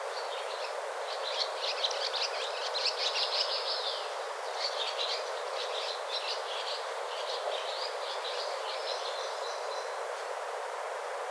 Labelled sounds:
Barn Swallow (Hirundo rustica)
- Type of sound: song
- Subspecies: tytleri
- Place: Baikal Ringing Station, Tankhoy, Irkutsk, Russian Federation
- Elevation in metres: 440
- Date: 2018-06-03 10:22